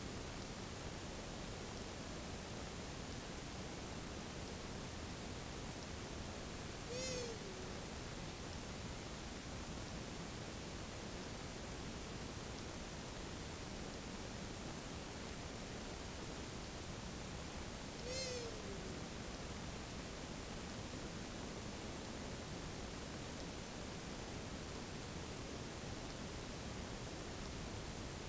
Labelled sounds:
Long-eared Owl (Asio otus)
- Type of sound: song